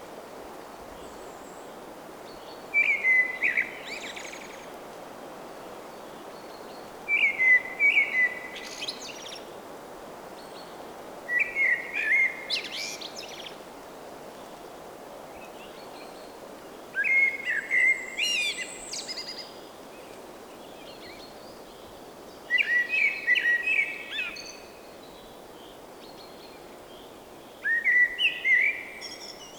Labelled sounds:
Common Blackbird (Turdus merula)
- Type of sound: song